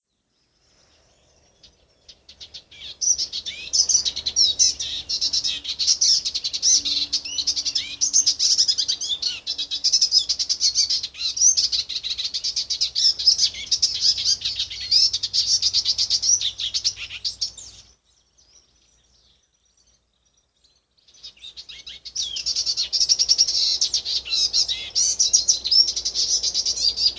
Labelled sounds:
Western Olivaceous Warbler (Iduna opaca)
- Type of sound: song
- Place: Campiña de Jerez (near Jerez de la Frontera), Cádiz, Andalucía, Spain
- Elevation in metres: 20
- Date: 2017-05-30 13:30